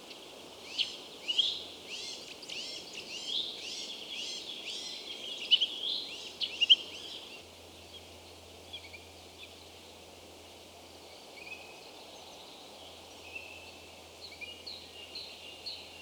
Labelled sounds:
Booted Eagle (Hieraaetus pennatus)